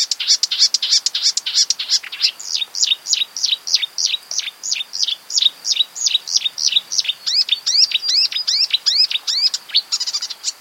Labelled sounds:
Marsh Warbler (Acrocephalus palustris)
- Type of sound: song